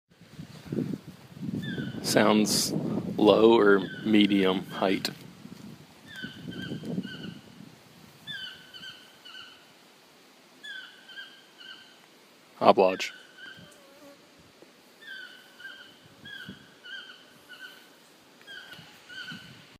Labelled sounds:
Yellow-throated Toucan (Ramphastos ambiguus)
- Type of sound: call, song
- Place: AOL, La Fortuna, San Carlos, Alajuela, Costa Rica
- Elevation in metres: 600
- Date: 2016-03-31 14:00